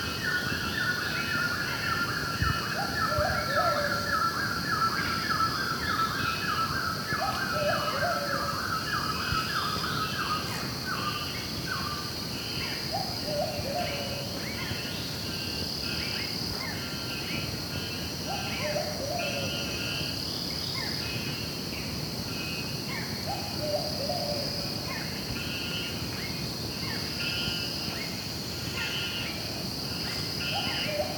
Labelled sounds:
Rufous-breasted Wood Quail (Odontophorus speciosus)
- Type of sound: song
- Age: adult
- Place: Plataforma, San Martin, Peru
- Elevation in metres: 1600
- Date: 2013-06-27 09:30